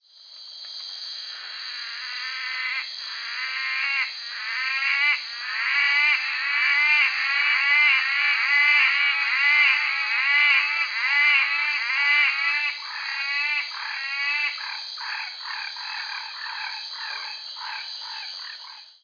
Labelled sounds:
Orange-thighed Frog (Ranoidea xanthomera)
- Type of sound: advertisement call
- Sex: male
- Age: adult
- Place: Julatten, Mareeba Shire, Queensland, Australia
- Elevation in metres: 440
- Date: 2015-01-02 01:28